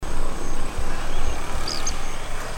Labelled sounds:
Brown-backed Needletail (Hirundapus giganteus)
- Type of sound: flight call
- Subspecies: indicus
- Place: Seima Biodiversity Conservation Area - Logpond at HQ, Cambodia
- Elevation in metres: 140
- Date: 2012-03-20 17:30
- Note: Two birds flew down to drink at a pond on 3-4 occasions, calling regularly but due to traffic and other disturbances I was only able to get a recording of one call